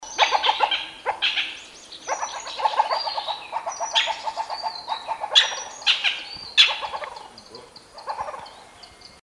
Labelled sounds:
Crested Coua (Coua cristata)
- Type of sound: call
- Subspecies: maxima
- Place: Berenty Private Reserve, Madagascar
- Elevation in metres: 30
- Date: 2012-11-06
- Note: I think both vocalizations are made by this species